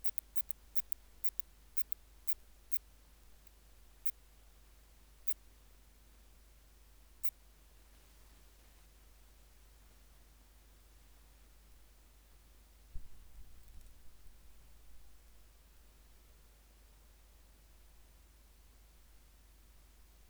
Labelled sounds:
Sickle-bearing Bush-cricket (Phaneroptera falcata)